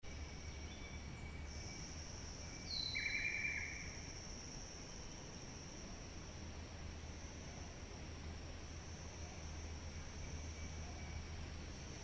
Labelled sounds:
Bower's Shrikethrush (Colluricincla boweri)
- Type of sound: call
- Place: Upper Barron, Tablelands Regional, Queensland, Australia
- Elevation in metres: 750
- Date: 2010-10-07 08:00